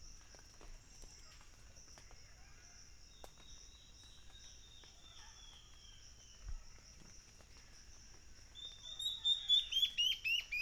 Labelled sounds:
Southern Chestnut-tailed Antbird (Sciaphylax hemimelaena)
- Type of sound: song